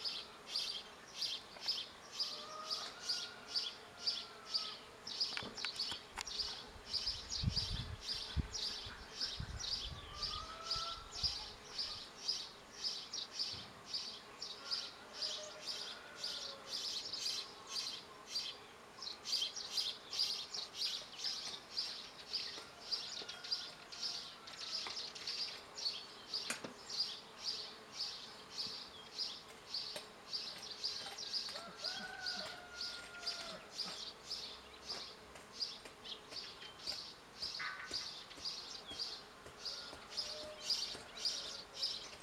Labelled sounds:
Eurasian Tree Sparrow (Passer montanus)
- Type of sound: song